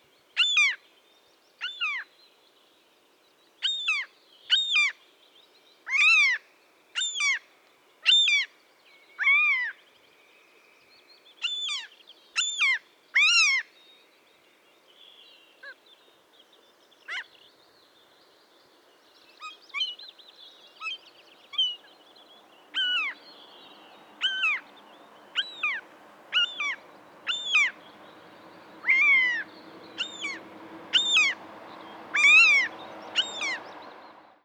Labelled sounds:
Common Gull (Larus canus)